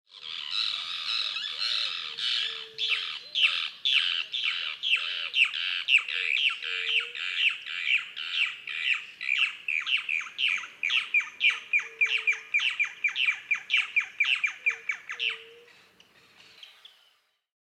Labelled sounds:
Brown Cacholote (Pseudoseisura lophotes)